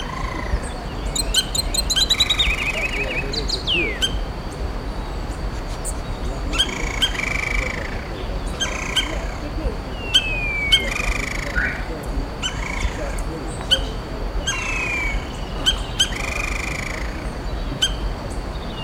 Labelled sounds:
Lineated Woodpecker (Dryocopus lineatus)
- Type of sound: alarm call